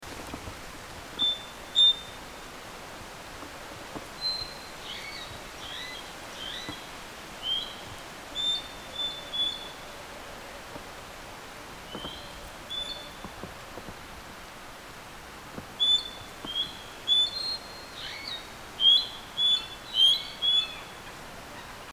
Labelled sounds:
Blossom-headed Parakeet (Psittacula roseata)
- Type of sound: male perched
- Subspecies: juneae
- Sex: male
- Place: Andong Bor Community Forest, Oddar Meanchey Province, Cambodia
- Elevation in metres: 60
- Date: 2010-11-09 10:00